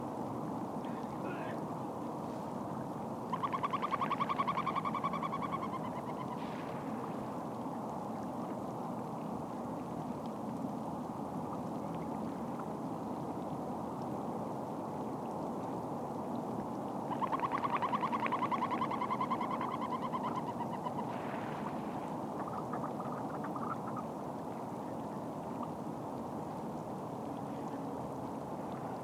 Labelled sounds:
Surf Scoter (Melanitta perspicillata)
- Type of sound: call, wing noise
- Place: Olympia, Thurston County, Washington, United States
- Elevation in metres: 50
- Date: 2014-11-16 16:00